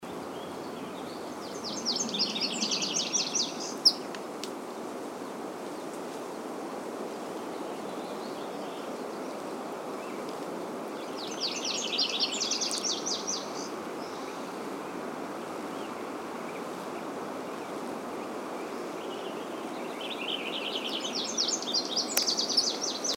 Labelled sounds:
Lincoln's Sparrow (Melospiza lincolnii)
- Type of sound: song
- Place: Pinnacles National Park, San Benito County, California, United States
- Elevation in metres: 480
- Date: 2019-05-20 15:00